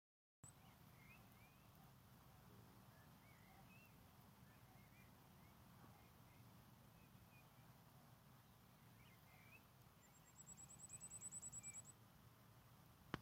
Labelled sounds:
Common Firecrest (Regulus ignicapilla)
- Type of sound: song
- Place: loc. Farneto, Castel Focognano, Provincia di Arezzo, Toscana, Italy
- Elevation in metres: 420
- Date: 2021-03-02 15:00